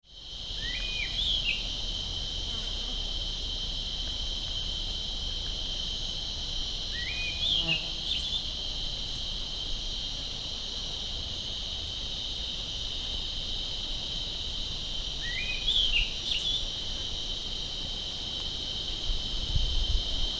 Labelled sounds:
Kurrichane Thrush (Turdus libonyana)
- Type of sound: song
- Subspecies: tropicalis
- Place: Chaminuka Lodge, Central Province, Zambia
- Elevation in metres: 1100
- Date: 2012-11-17 10:15